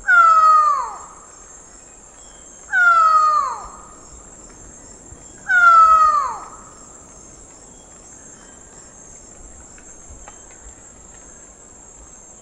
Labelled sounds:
Collared Forest Falcon (Micrastur semitorquatus)
- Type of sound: call